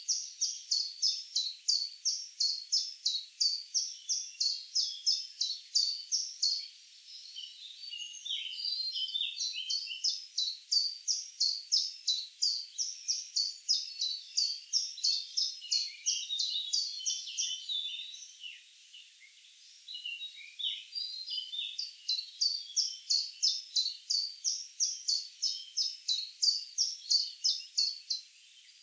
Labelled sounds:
Common Chiffchaff (Phylloscopus collybita)
- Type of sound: song